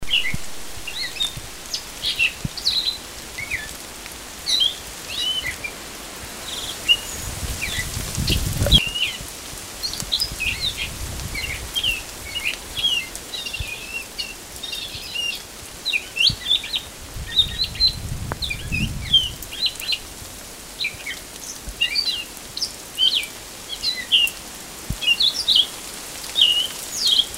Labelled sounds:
Grey Catbird (Dumetella carolinensis)
- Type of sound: song
- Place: Forney Ridge Trail, GSMNP, North Carolina, United States
- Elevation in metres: 1850
- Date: 2009-06-22
- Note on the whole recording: A cold rainy morning at altitude but it didn't stop him